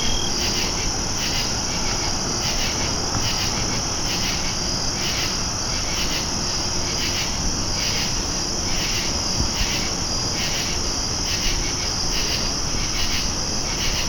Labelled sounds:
Pine Tree Cricket (Oecanthus pini)
- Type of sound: calling song